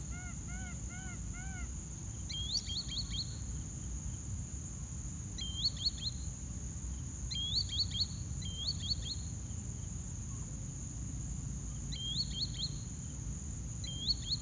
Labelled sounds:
Green Sandpiper (Tringa ochropus)